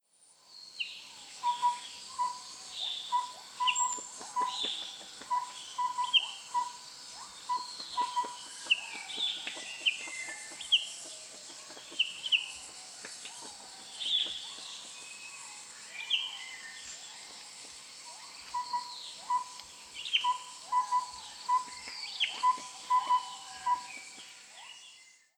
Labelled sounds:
Collared Owlet (Taenioptynx brodiei)
- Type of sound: song
- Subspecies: brodiei
- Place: Fraser's Hill, Pahang, Malaysia
- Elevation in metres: 1200
- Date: 1988-03-17 08:30